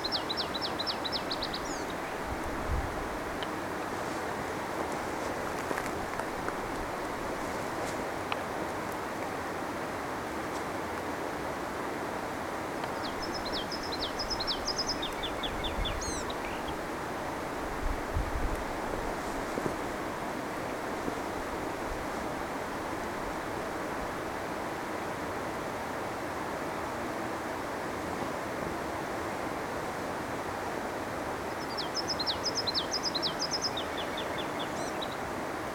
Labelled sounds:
Taiga Flycatcher (Ficedula albicilla)
- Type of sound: song